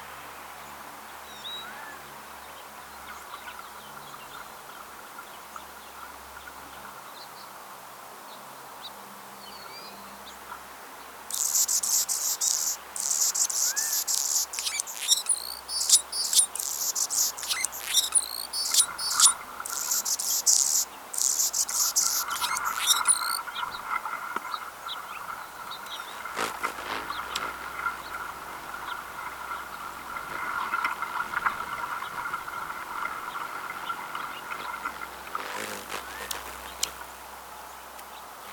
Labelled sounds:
Anna's Hummingbird (Calypte anna)
- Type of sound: call